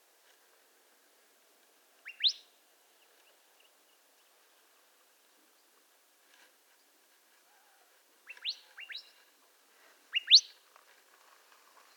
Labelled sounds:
Curve-billed Thrasher (Toxostoma curvirostre)
- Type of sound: call